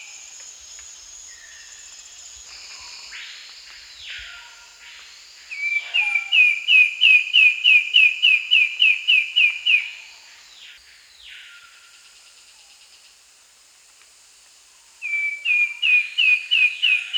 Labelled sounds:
Sooty Antbird (Percnostola fortis)
- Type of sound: song